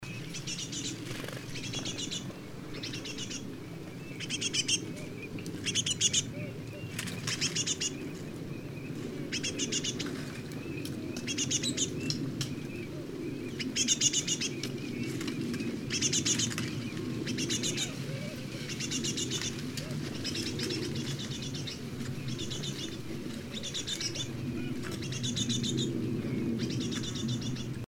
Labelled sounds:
Great Tit (Parus major)
- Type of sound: call
- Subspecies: bokharensis
- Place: Kocsu, Kazakhstan
- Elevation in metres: 228
- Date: 2011-04-06 15:32